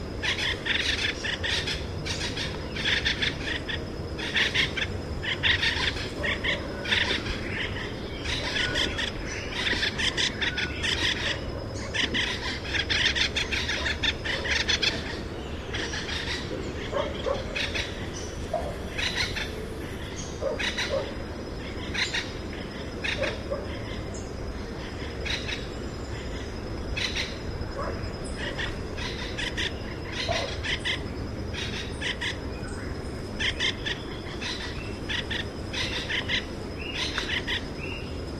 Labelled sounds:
Acorn Woodpecker (Melanerpes formicivorus)
- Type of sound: song